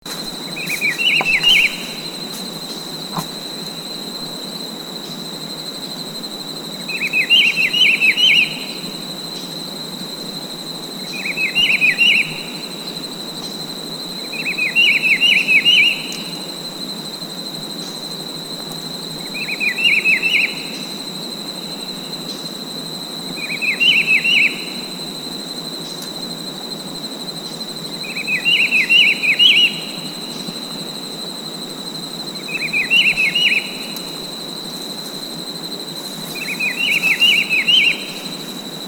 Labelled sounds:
Rufous-browed Peppershrike (Cyclarhis gujanensis)
- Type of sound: song
- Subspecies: ochrocephala
- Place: Monte Alegre, Telêmaco Borba, Paraná, Brazil
- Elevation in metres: 850
- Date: 2015-07-21 07:00
- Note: FCF01454 - Fonoteca Casa da Floresta